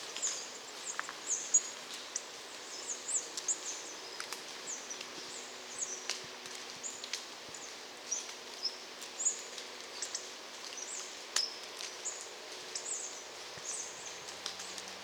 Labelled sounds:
Hawfinch (Coccothraustes coccothraustes)
- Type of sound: alarm call, call, flight call, four types of calls
- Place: Dampierre-en-Yvelines, Yvelines, Île-de-France, France
- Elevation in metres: 100
- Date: 2020-01-25 09:00